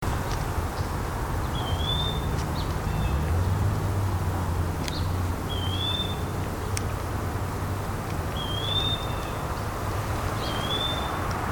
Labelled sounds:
Eastern Wood Pewee (Contopus virens)
- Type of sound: call
- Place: Fort Collins, Larimer County, Colorado, United States
- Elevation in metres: 1600
- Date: 2015-10-03 09:20
- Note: This species is rare for this location. Passage migrant. Recording amplified 16x